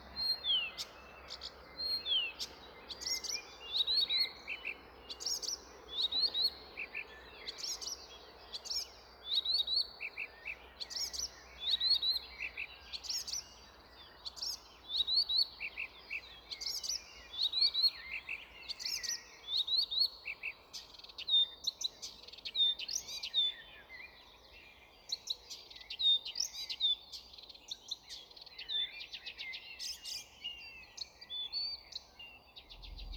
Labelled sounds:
Blyth's Reed Warbler (Acrocephalus dumetorum)
- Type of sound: song